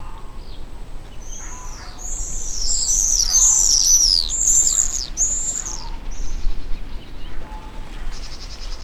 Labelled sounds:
Malagasy Black Swift (Apus balstoni)
- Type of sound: call
- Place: Antsiranana Urban, Antsiranana Province, Madagascar
- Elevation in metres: 3
- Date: 2020-08-26 08:30